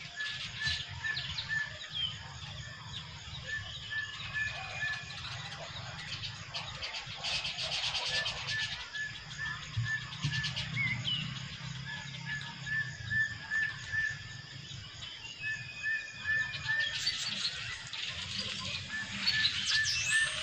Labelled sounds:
Village Weaver (Ploceus cucullatus)
- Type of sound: song